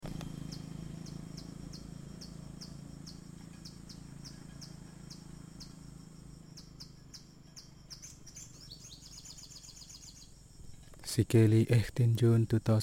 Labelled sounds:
Olive-backed Sunbird (Cinnyris jugularis)
- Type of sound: call
- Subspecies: plateni
- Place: Sikeli, Kabaena Island, South East Sulawesi, Indonesia
- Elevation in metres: 10
- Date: 2016-06-18 07:00